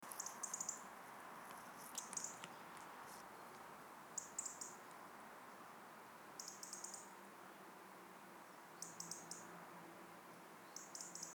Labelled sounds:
European Robin (Erithacus rubecula)
- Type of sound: alarm call
- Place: A1, Saint Helier, United Kingdom
- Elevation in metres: 20
- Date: 2015-08-31 09:15
- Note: Recorded by Rachael Fay using the ChirpOMatic iPhone app